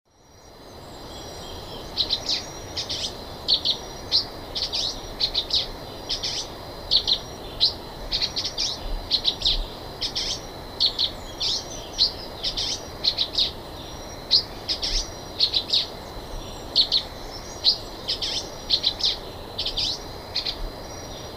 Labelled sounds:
Silver-beaked Tanager (Ramphocelus carbo)
- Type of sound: song
- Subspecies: carbo
- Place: Napo: Archidona, Ecuador
- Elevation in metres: 600